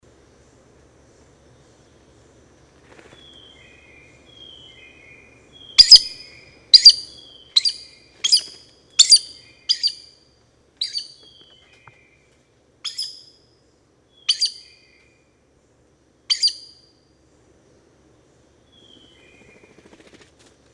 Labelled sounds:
Collared Aracari (Pteroglossus torquatus)
- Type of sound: call
- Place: La Selva Biological Station, Sarapiqui, Heredia, Costa Rica
- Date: 2012-01-26